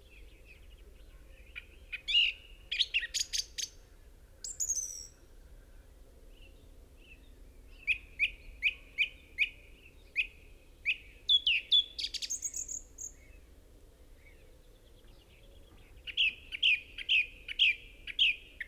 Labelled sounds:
Song Thrush (Turdus philomelos)
- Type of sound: song